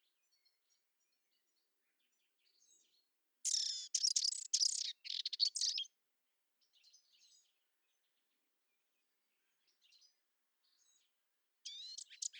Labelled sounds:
Moltoni's Warbler (Curruca subalpina)